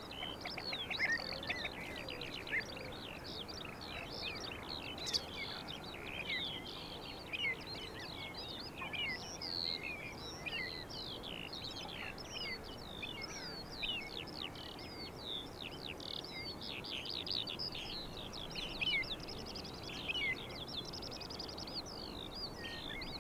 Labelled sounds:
Pied Avocet (Recurvirostra avosetta)
- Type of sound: call